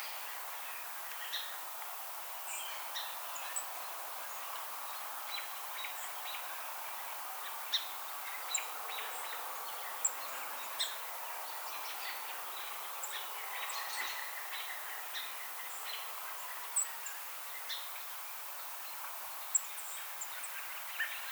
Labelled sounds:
Golden-crowned Kinglet (Regulus satrapa)
- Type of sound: call
- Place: George Washington NF, Indian Grave Ridge, Area, Page County, Virginia, United States
- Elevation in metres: 260
- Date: 2024-01-24 13:32